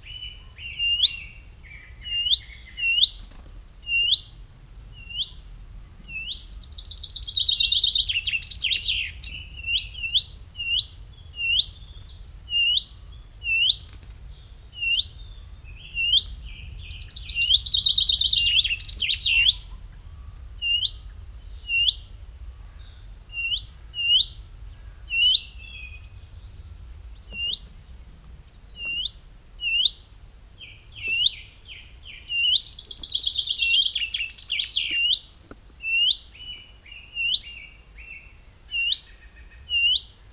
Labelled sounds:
Willow Warbler (Phylloscopus trochilus)